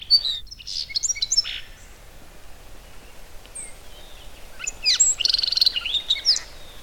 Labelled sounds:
Song Sparrow (Melospiza melodia)
- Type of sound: song
- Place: Sequoyah NWR, OK, United States
- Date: 1998-03-20 07:00
- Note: ID certainty 80%. (Archiv. tape 75 side A track 29 seq. A)